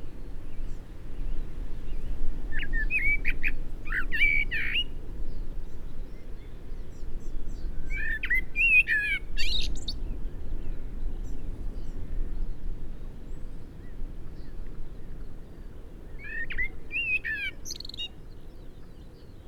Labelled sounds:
Common Blackbird (Turdus merula)
- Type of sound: song